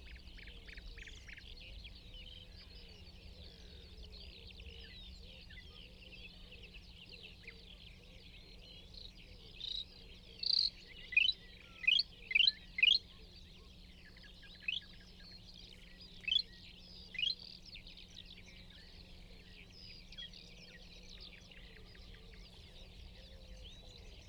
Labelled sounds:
Marsh Warbler (Acrocephalus palustris)
- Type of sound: song